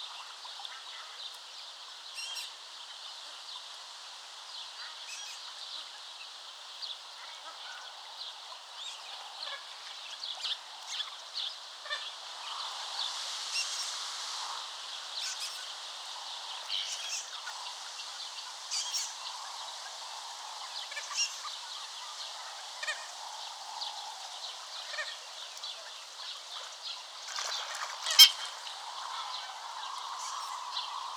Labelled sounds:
Marbled Duck (Marmaronetta angustirostris)